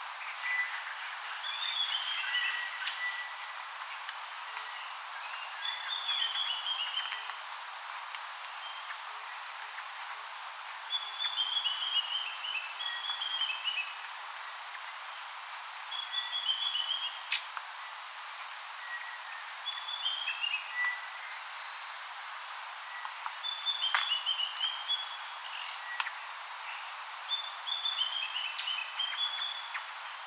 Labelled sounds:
Sharpe's Akalat (Sheppardia sharpei)
- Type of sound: song